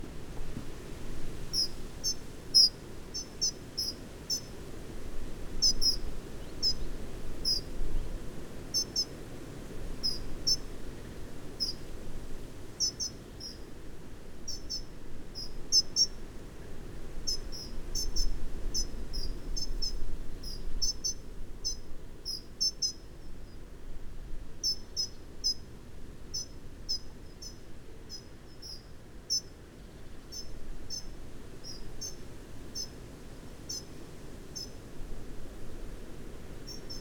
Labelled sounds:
Dunnock (Prunella modularis)
- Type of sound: call
- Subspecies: modularis
- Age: adult
- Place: Ryedale District (near Helperthorpe), North Yorkshire, England, United Kingdom
- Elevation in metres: 80
- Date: 2020-09-08 07:43